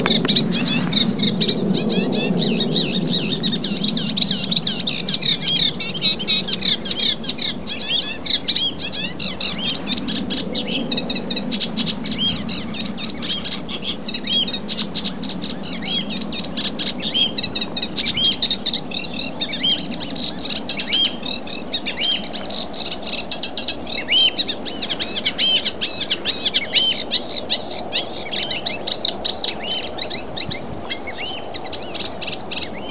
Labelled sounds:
Eurasian Reed Warbler (Acrocephalus scirpaceus)
- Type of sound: song
- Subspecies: scirpaceus
- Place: Amsterdam, Amsterdam, Noord-Holland, Netherlands
- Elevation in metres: 0
- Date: 2018-05-19 16:00